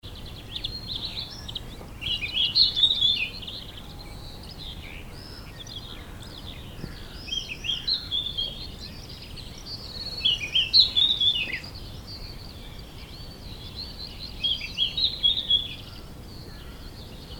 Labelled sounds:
Eurasian Blackcap (Sylvia atricapilla)
- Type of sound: song
- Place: Walheim, Baden-Württemberg, Germany
- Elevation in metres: 240
- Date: 2012-05-02